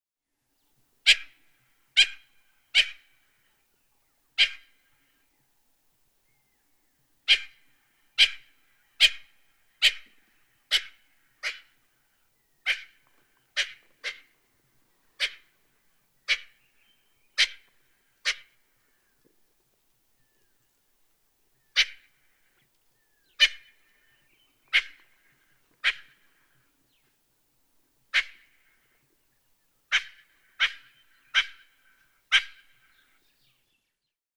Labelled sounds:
Red-billed Spurfowl (Pternistis adspersus)
- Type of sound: call
- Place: Erongo Wilderness Lodge, Namibia
- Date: 2016-11-12 6:00